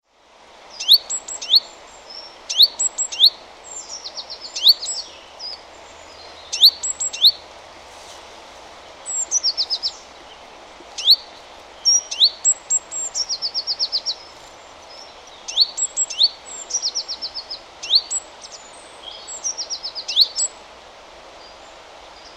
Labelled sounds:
Great Tit (Parus major)
- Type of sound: call, song
- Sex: male
- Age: adult
- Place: Sisalde, Ames, A Coruña, Galicia, Spain
- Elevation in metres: 30
- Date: 2023-02-02 17:30